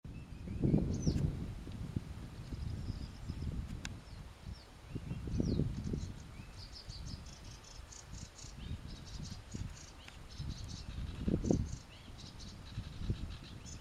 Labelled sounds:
Sedge Warbler (Acrocephalus schoenobaenus)
- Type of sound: song
- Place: Toky, Pidvolochys'kyi district, Ternopil's'ka oblast, Ukraine
- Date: 2017-05-02 12:39